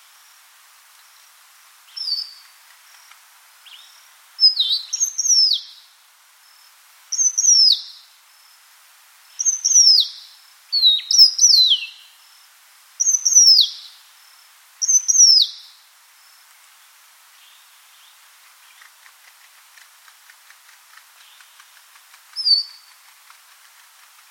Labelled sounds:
Mountain Wagtail (Motacilla clara)
- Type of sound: call